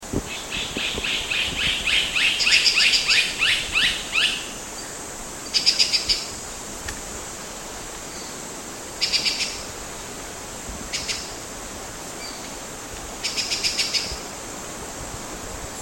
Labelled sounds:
Plain-winged Woodcreeper (Dendrocincla turdina)
- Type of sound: call
- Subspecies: taunayi
- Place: Estação Ecológica de Murici, Alagoas, Brazil
- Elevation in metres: 110
- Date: 2014-01-28 08:00